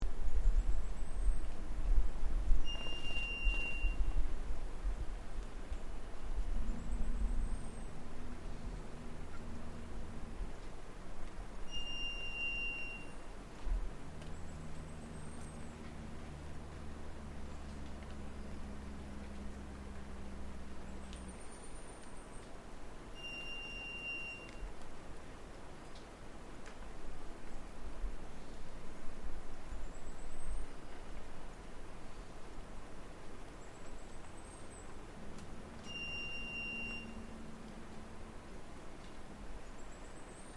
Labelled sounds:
White-eared Solitaire (Entomodestes leucotis)
- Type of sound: song
- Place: LSU Trail, Bosque de Proteccion Alto Mayo, San Martin, Peru
- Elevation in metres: 2100
- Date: 2011-05-17 14:50
- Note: same individual and recording session as XC122197 - heard just moments after that cut